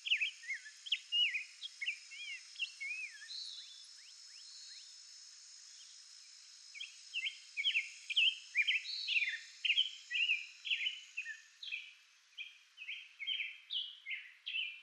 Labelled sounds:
Black-headed Grosbeak (Pheucticus melanocephalus)
- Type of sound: song